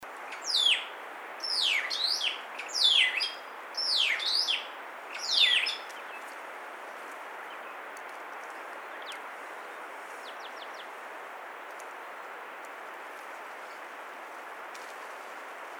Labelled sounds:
Scrub Blackbird (Dives warczewiczi)
- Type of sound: song
- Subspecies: kalinowskii
- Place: Huarochirí, Lima, Peru
- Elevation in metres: 1300
- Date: 2015-07-16 07:30
- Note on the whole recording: Natural songs from 4-6 individuals foraging on eucalypt fruits between 3-6m up along road overlooking agricultural river valley